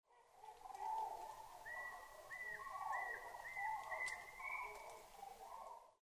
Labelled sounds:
Eurasian Pygmy Owl (Glaucidium passerinum)
- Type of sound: call
- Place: Akcja Siemianowka Bird Ringing Station (near Siemianowka), Podlaskie Voivodeship, Poland
- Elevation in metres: 150
- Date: 2020-09-22 04:30